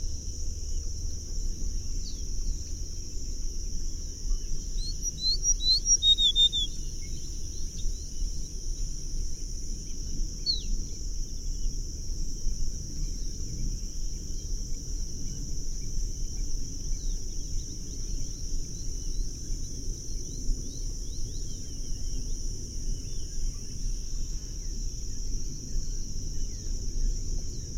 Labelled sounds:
Morelet's Seedeater (Sporophila morelleti)
- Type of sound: song